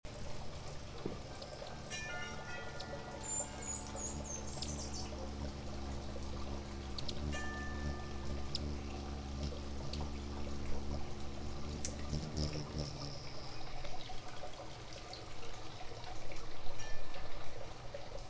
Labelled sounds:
White-bellied Woodstar (Chaetocercus mulsant)
- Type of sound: wing noise
- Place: El Cerrito, La Calera, Cundinamarca, Colombia
- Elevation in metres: 3000
- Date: 2017-02-12 14:30